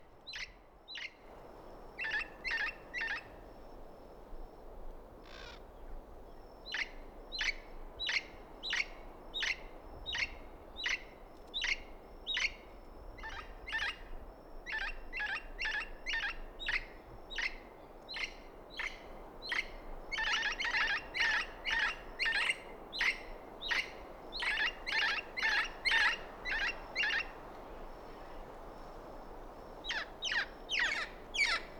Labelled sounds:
Red-lored Amazon (Amazona autumnalis)
- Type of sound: call, song
- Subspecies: autumnalis
- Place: Cayo; Mountain Pine Ridge Forest Reserve, Cooma Cairn Road, Belize
- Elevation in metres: 535
- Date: 2016-05-11 06:00
- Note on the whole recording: Pair (maybe 3). Same individuals as XC318971. Field Number: BZ2016 JRS 037